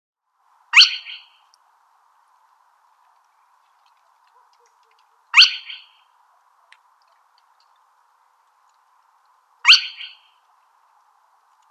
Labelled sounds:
Spotted Crake (Porzana porzana)
- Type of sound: song
- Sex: male
- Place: Gmina Grodzisk Mazowiecki (near Grodzisk Mazowiecki), powiat grodziski, Mazowieckie, Poland
- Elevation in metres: 110
- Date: 2022-05-03 11:00